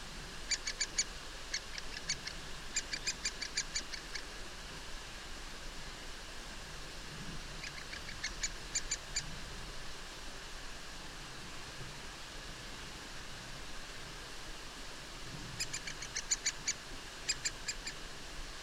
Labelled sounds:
Great Spotted Woodpecker (Dendrocopos major)
- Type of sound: begging call